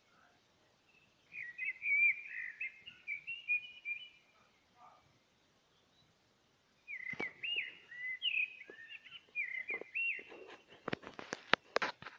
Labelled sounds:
Common Blackbird (Turdus merula)
- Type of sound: song